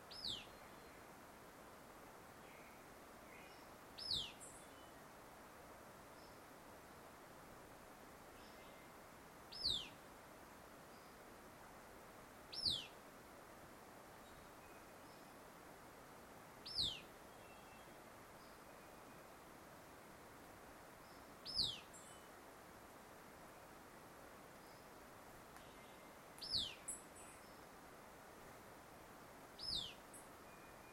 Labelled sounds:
Mountain Elaenia (Elaenia frantzii)
- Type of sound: call